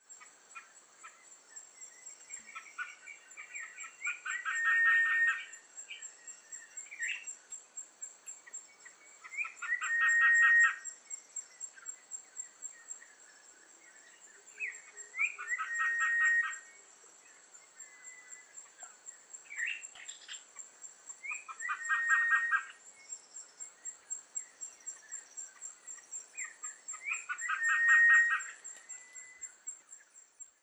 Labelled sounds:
Brown Illadopsis (Illadopsis fulvescens)
- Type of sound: song
- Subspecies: gularis
- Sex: female, male
- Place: Forêt de Boukitingo, Oussouye, Casamance, Senegal
- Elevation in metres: 30
- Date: 2019-07-04 07:45
- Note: duet by at least two birds